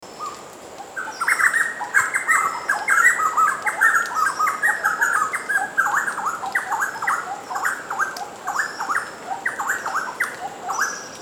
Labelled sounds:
Bicolored Wren (Campylorhynchus griseus)
- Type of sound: song
- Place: Playa Bonita, Santa Marta, Magdalena, Colombia
- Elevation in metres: 10
- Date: 2017-07-31 11:30